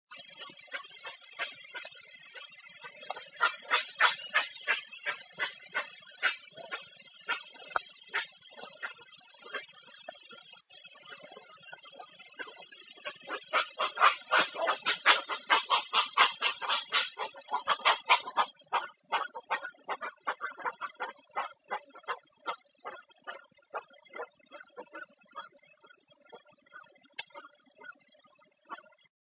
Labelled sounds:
Rusty-margined Guan (Penelope superciliaris)
- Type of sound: song
- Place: Parque Cesamar, ]Palmas, Palmas, Tocantins, Brazil
- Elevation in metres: 260
- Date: 2016-03-05 05:30